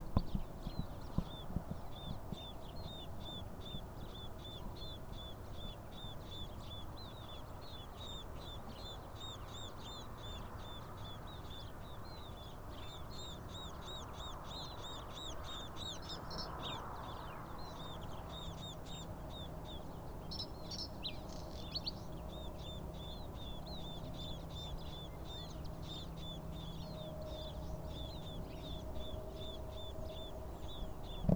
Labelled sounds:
Scaly-breasted Munia (Lonchura punctulata)
- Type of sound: call
- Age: adult
- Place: Moinho da Ordem, Portugal
- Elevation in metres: 0
- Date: 2022-12-02 09:16